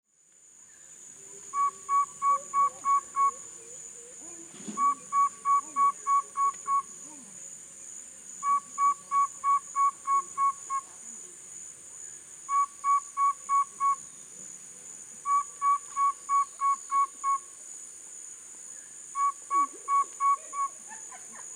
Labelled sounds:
White-spotted Flufftail (Sarothrura pulchra)
- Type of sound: song
- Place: Kakum NP, Ghana
- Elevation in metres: 140
- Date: 2017-11-05 08:38